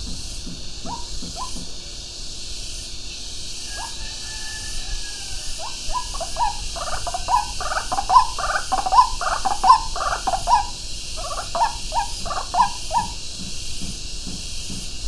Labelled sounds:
White-breasted Waterhen (Amaurornis phoenicurus)
- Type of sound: song